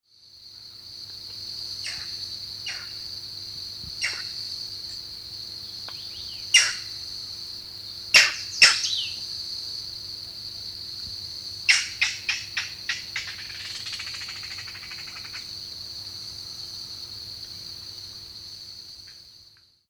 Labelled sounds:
Striated Heron (Butorides striata)
- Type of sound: call
- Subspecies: striata
- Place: El Oro: Puerto Pitahaya, Ecuador
- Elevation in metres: 0
- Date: 2002-08-02 6:30